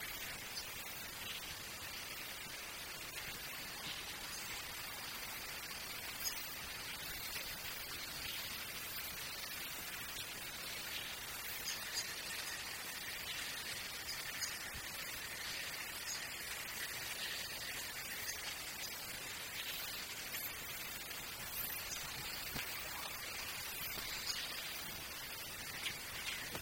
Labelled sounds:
Bornean Leafbird (Chloropsis kinabaluensis)
- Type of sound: call
- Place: Paya Maga, Sarawak, Borneo, Malaysia
- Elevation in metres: 900
- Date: 2015-04-02 15:30